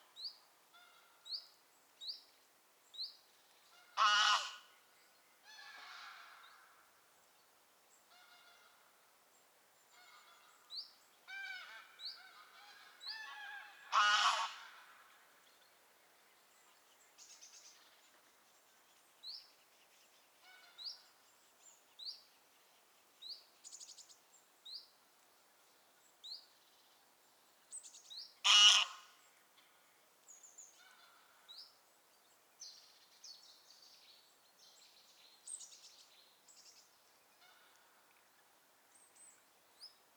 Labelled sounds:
Greylag Goose (Anser anser)
- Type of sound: call